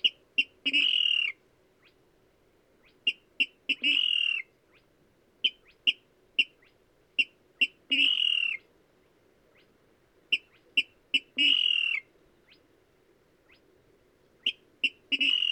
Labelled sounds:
Water Rail (Rallus aquaticus)
- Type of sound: song